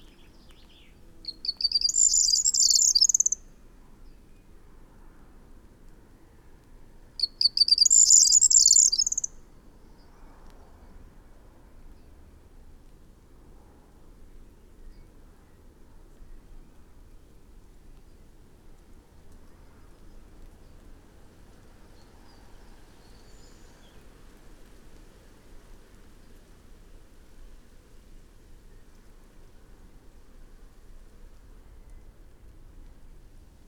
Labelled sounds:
Corn Bunting (Emberiza calandra)
- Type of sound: song